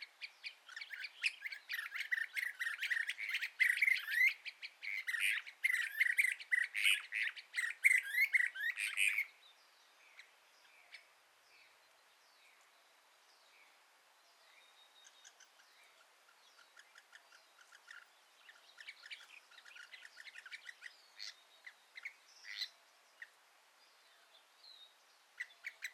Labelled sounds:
Brown-crested Flycatcher (Myiarchus tyrannulus)
- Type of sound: call